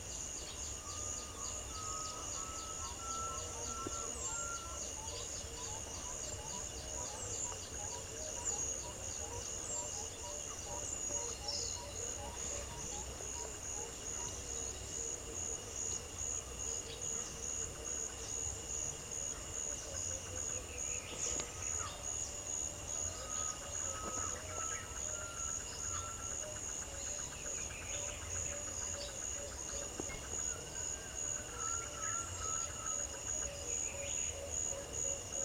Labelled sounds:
Blue-shouldered Robin-Chat (Cossypha cyanocampter)
- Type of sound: subsong
- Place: Stingless Bee Road, Odumase Abrafo, Twifo, Central, Ghana
- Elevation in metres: 140
- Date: 2018-03-24 16:00